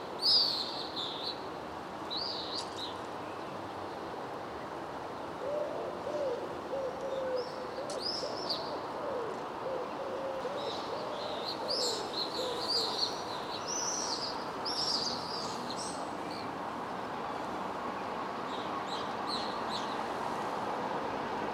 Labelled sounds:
Pallid Swift (Apus pallidus)
- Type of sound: flight call
- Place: Le Grau-du-Roi, Gard, Occitanie, France
- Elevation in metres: 0
- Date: 2022-05-24 20:30